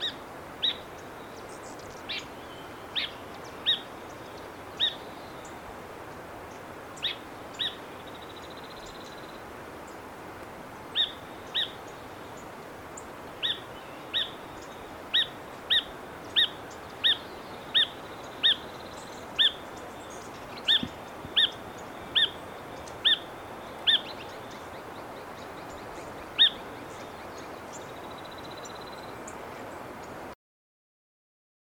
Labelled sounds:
Unicolored Tapaculo (Scytalopus unicolor)
- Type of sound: call